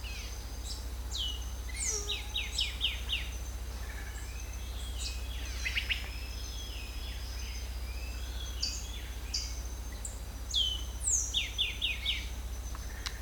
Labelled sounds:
Green-backed Sparrow (Arremonops chloronotus)
- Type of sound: song
- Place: Tikal National Park, old airstrip, Peten, Guatemala
- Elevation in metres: 240
- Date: 2016-12-18 07:00